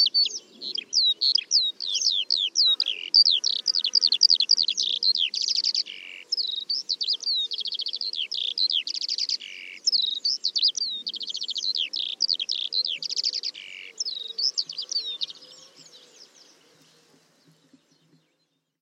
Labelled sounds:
Eurasian Skylark (Alauda arvensis)
- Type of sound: song